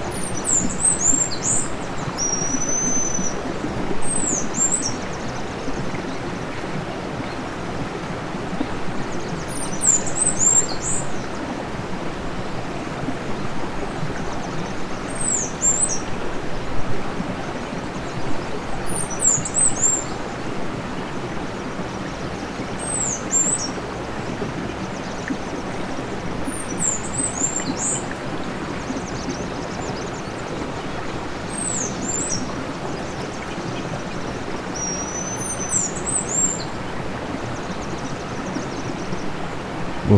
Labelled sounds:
Grey-browed Brushfinch (Arremon assimilis)
- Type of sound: song